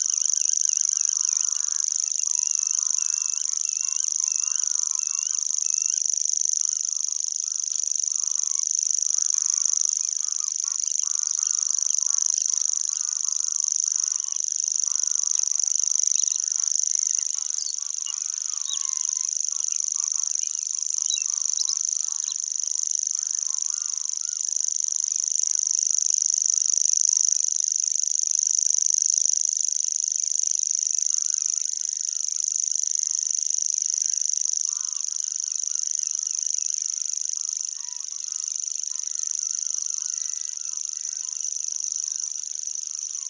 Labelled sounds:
Common Grasshopper Warbler (Locustella naevia)
- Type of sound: song